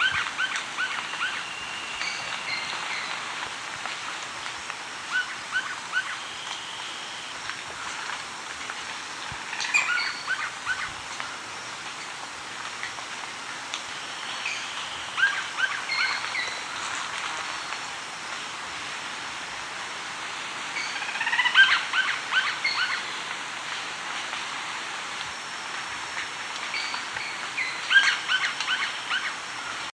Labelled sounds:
Greyish Mourner (Rhytipterna simplex)
- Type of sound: call, song
- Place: Estação Ecológica de Murici, Murici, Alagoas, Brazil
- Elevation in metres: 580
- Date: 2002-10-10 05:40
- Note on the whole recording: DCB 428-5